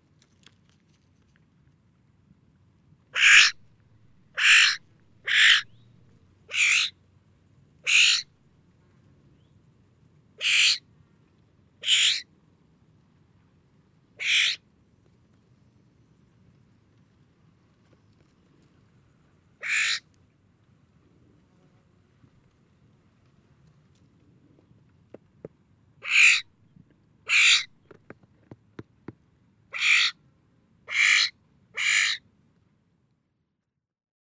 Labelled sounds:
Florida Scrub Jay (Aphelocoma coerulescens)
- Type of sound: call